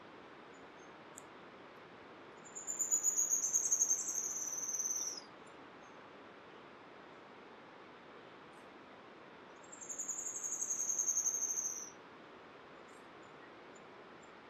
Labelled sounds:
Ash-browed Spinetail (Cranioleuca curtata)
- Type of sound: song
- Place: Miguelito Pipeline Rd., Cochabamba dept., Bolivia
- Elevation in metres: 1250
- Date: 2021-04-01 15:34